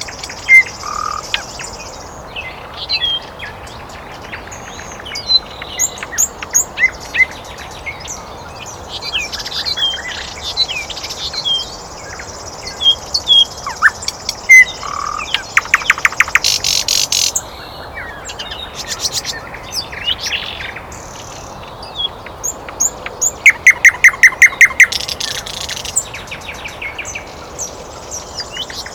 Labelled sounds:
Thrush Nightingale (Luscinia luscinia)
- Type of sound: song